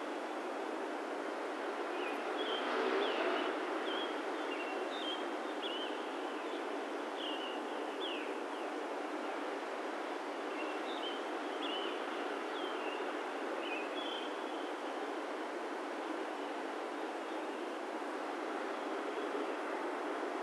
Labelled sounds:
Austral Thrush (Turdus falcklandii)